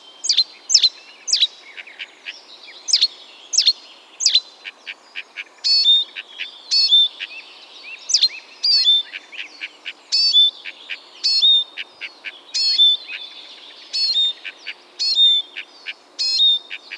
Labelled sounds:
Blyth's Reed Warbler (Acrocephalus dumetorum)
- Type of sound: song